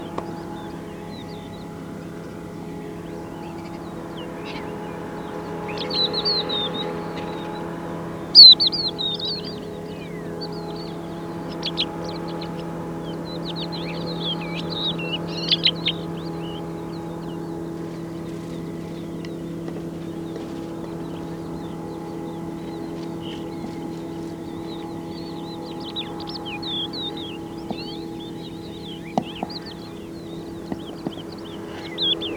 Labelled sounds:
Tawny Pipit (Anthus campestris)
- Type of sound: flight call
- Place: Leucate, Aude, Languedoc-Roussillon, France
- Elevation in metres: 40
- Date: 2018-02-18 08:00